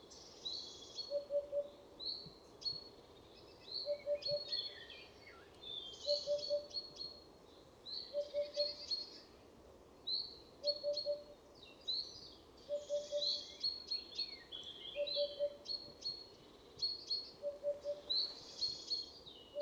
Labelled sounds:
Eurasian Hoopoe (Upupa epops)